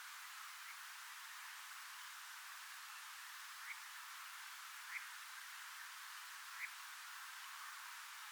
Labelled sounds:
European Nightjar (Caprimulgus europaeus)
- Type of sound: nocturnal flight call
- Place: Tombeek Kerkstraat (near Overijse), Vlaams-Brabant, Vlaanderen, Belgium
- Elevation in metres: 50
- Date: 2021-05-11 02:45